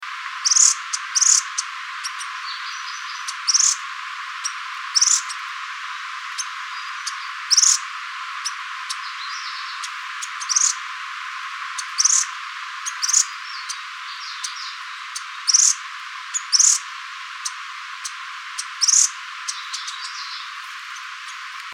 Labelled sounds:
Golden Parrotbill (Suthora verreauxi)
- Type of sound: call
- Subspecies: verreauxi
- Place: Labahe National Nature Reserve, China
- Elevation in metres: 2050
- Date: 2012-06-04 06:40
- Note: A few birds in dense bamboo understorey of mixed deciduous forest